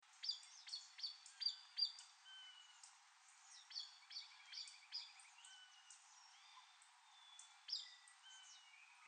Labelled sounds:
Banded Quail (Philortyx fasciatus)
- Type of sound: call
- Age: adult
- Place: Rancho Tierra Colorada, Mexico
- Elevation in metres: 800
- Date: 2021-09-21 09:00